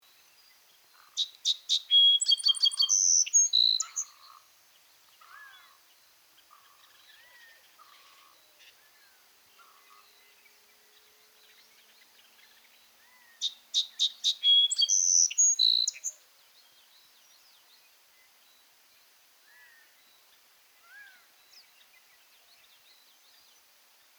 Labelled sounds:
Song Sparrow (Melospiza melodia)
- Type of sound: song
- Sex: male
- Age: adult
- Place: Ehrenberg, La Paz County, Arizona, United States
- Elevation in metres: 70
- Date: 2020-06-01 09:00
- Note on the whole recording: About 5m away in marshy canal